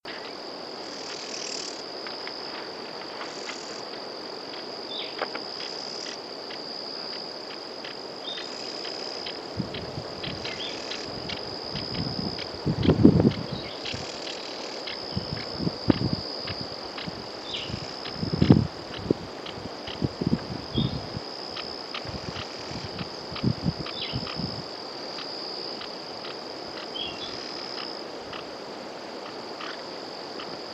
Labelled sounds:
Azara's Spinetail (Synallaxis azarae)
- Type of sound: call
- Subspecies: media
- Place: Cabañas San Isidro, Cosanga, Napo, Ecuador
- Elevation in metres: 2000
- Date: 2011-05-11 16:45
- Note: At least the 'prrt' call is from a juv, the other dry trill call is probably also from Azaras Spinetail but not seen